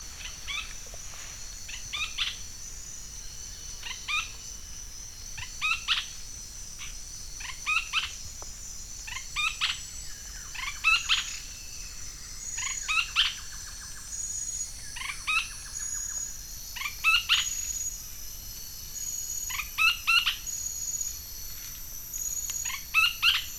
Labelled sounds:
Chestnut-throated Spinetail (Synallaxis cherriei)
- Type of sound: song
- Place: Carajás, Salobo area, Pará, Brazil
- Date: 2005-01-14 09:45
- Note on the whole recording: ID certainty 100%. (Archiv. tape 354 side A track 15 seq. A)